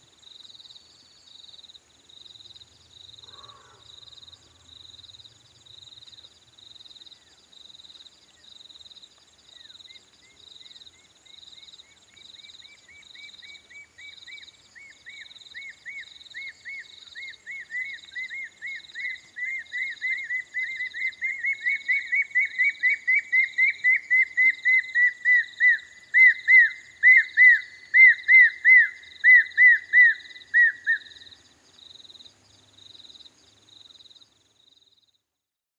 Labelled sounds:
Spotted Thick-knee (Burhinus capensis)
- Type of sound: song